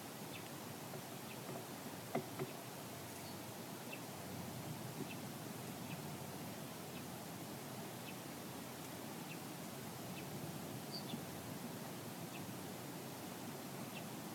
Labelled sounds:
Eurasian Tree Sparrow (Passer montanus)
- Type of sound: call